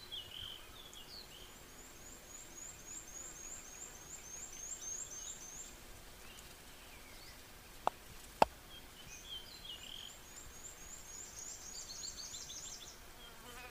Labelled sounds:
Indochinese Bush Lark (Mirafra erythrocephala)
- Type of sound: song